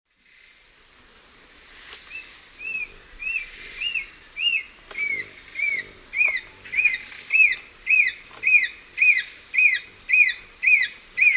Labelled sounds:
Brown Nunlet (Nonnula brunnea)
- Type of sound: song
- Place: Orellana: 'Yuturi Lodge', s-bank Río Napo, Ecuador
- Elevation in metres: 220
- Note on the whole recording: Moore et al. 2013: Bird Sounds of Ecuador DVD 2 birds?